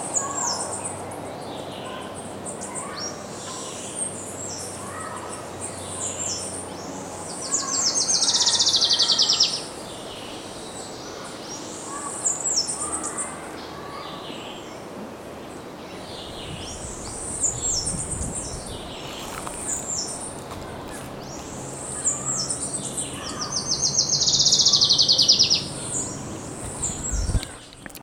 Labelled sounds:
Adelaide's Warbler (Setophaga adelaidae)
- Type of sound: song